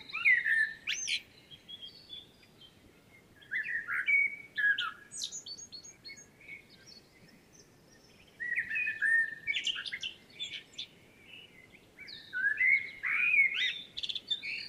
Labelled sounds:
Common Blackbird (Turdus merula)
- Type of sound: song